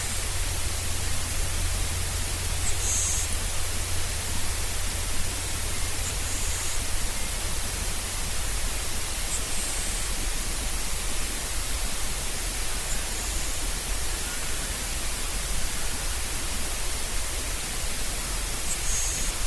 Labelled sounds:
LeConte's Sparrow (Ammospiza leconteii)
- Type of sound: song